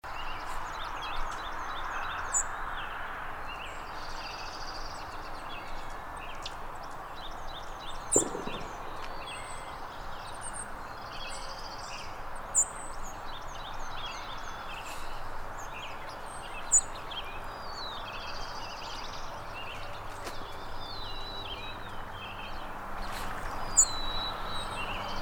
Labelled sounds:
Golden-crowned Sparrow (Zonotrichia atricapilla)
- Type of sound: call, flight call
- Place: Swan Lake, Victoria, Vancouver Island, BC, Canada
- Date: 2013-03-29 08:38